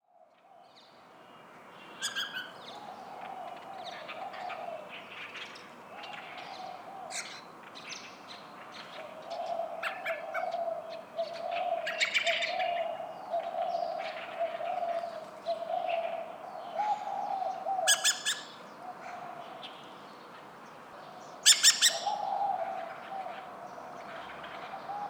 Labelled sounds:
Dusky Thrush (Turdus eunomus)
- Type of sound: call
- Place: Tianlin Community, Shanghai, China
- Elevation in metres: 10
- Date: 2023-03-18 07:08